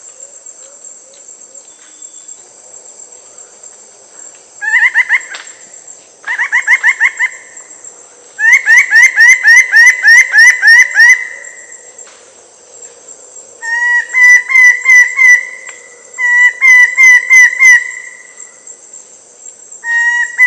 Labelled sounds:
Lesser Bird-of-paradise (Paradisaea minor)
- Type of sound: display